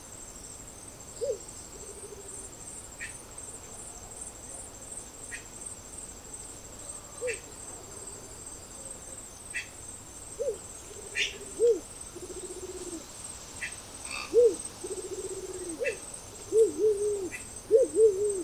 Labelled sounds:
Mourning Collared Dove (Streptopelia decipiens)